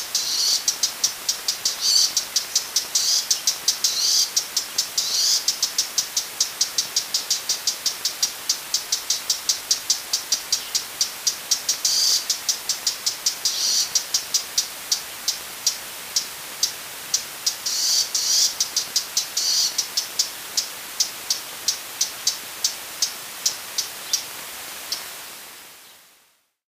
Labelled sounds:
Eurasian Blackcap (Sylvia atricapilla)
- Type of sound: call